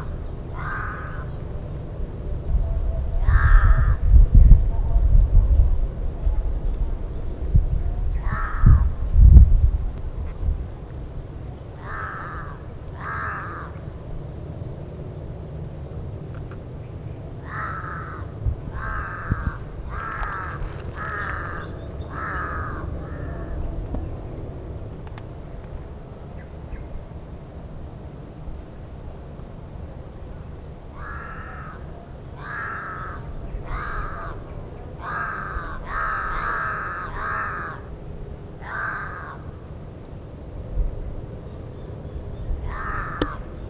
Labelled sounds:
Large-billed Crow (Corvus macrorhynchos)
- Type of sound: flight call